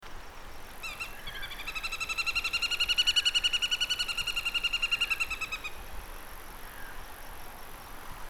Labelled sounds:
Orange-breasted Falcon (Falco deiroleucus)
- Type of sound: call
- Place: Loreto Road, Napo, Ecuador
- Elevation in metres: 1350
- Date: 2010-12-01 13:00